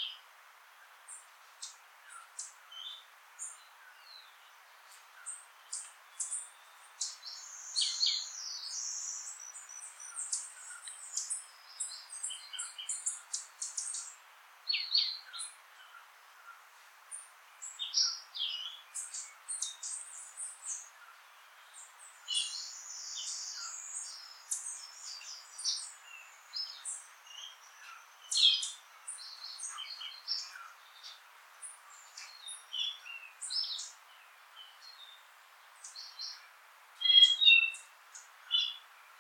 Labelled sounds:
Speckled Nightingale-Thrush (Catharus maculatus)
- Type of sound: song